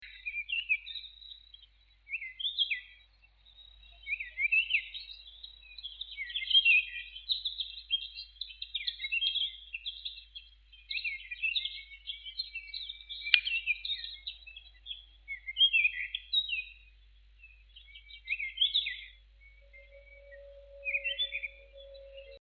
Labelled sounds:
Cape Robin-Chat (Cossypha caffra)
- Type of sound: song
- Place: Sabinyo Silverback Lodge, Kinigi, Rwanda
- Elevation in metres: 2564
- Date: 2009-09-14 17:20